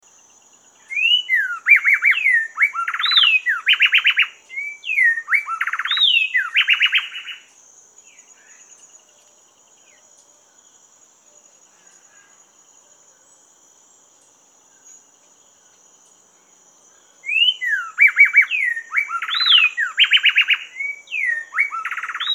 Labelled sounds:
Black-throated Wren (Pheugopedius atrogularis)
- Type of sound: song
- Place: La Selva biological station, Heredia, Costa Rica
- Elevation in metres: 60
- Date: 2019-01-31